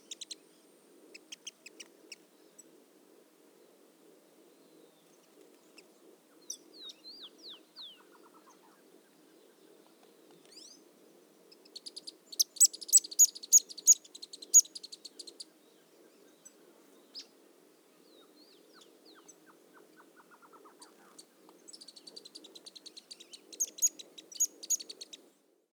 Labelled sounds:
White-crested Tyrannulet (Serpophaga subcristata)
- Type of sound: song